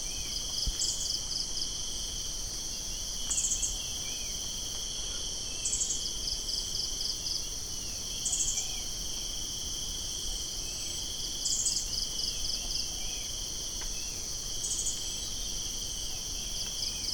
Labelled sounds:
Asian Brown Flycatcher (Muscicapa dauurica)
- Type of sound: call